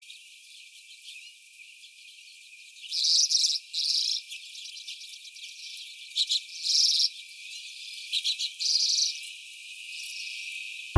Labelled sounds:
Arctic Redpoll (Acanthis hornemanni)
- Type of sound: song
- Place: Cheboksary, gorod Cheboksary, Chuvash Republic, Russian Federation
- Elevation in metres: 150
- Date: 2014-04-01 09:00